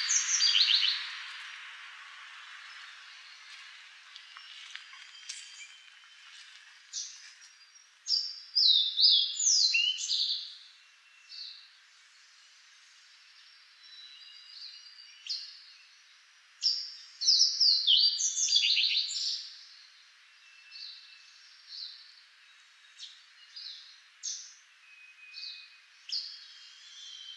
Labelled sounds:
Sooty Fox Sparrow (Passerella unalaschcensis)
- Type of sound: song